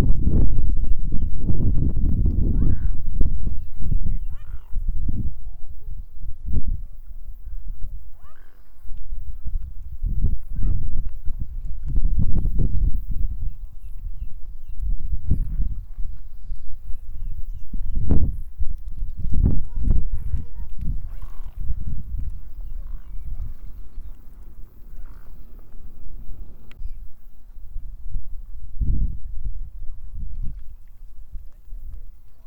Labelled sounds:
Mute Swan (Cygnus olor)
- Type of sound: call